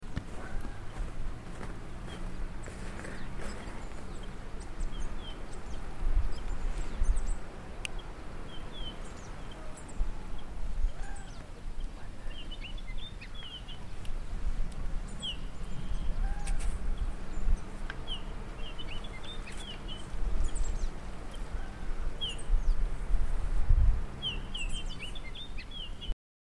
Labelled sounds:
Red-headed Bullfinch (Pyrrhula erythrocephala)
- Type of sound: call
- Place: Sarahan, Shimla, Himachal Pradesh, India
- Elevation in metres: 2200
- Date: 2013-01-23 16:30